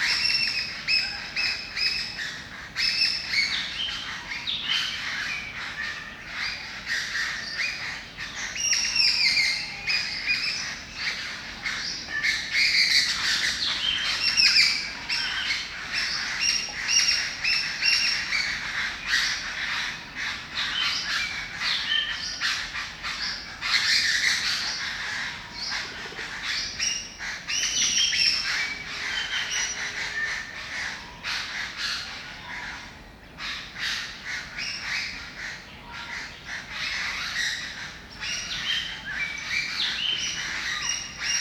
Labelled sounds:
Jungle Babbler (Argya striata)
- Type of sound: call